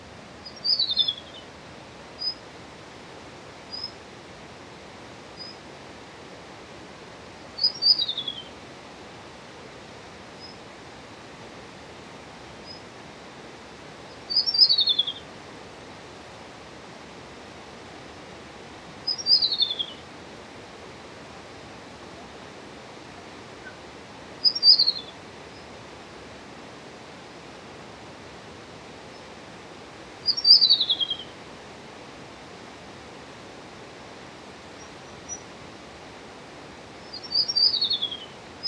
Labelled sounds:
Grey Bush Chat (Saxicola ferreus)
- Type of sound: River flowing close by, song
- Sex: male
- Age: adult
- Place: Great Himalayan National Park, Gushaini, Himachal Pradesh, India
- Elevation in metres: 1600
- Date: 2019-05-12 16:30